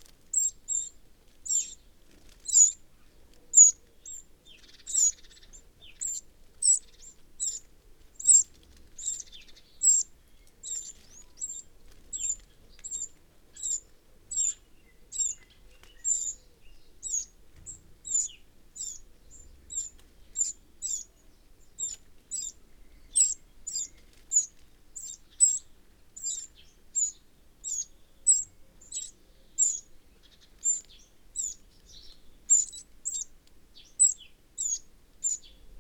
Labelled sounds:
Eurasian Wren (Troglodytes troglodytes)
- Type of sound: call